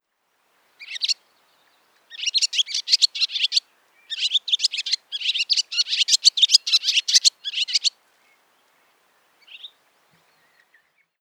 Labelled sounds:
Barn Swallow (Hirundo rustica)
- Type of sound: song
- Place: Rõude, Lääne-Nigula Parish, Lääne maakond, Estonia
- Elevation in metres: 10
- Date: 2021-05-16 16:30
- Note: Short song. HPF NR